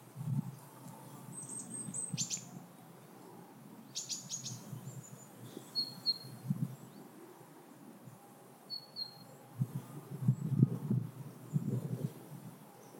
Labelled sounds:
Great Tit (Parus major)
- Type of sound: call